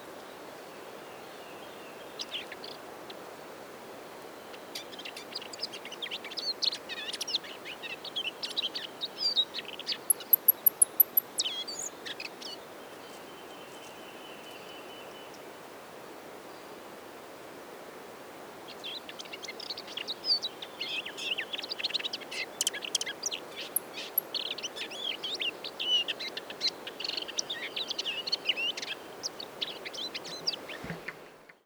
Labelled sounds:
Lesser Whitethroat (Curruca curruca)